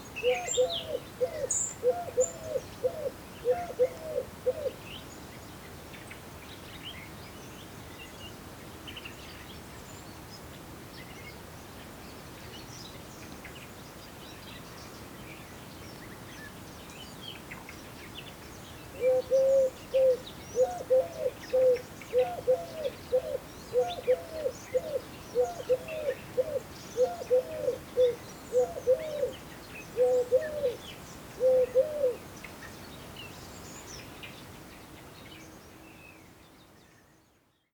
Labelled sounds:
Eurasian Collared Dove (Streptopelia decaocto)
- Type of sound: song